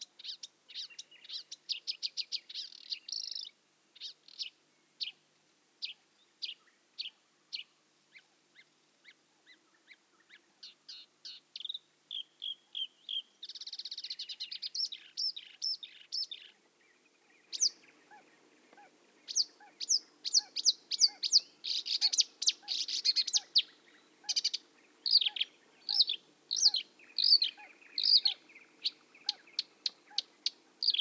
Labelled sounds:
Marsh Warbler (Acrocephalus palustris)
- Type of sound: song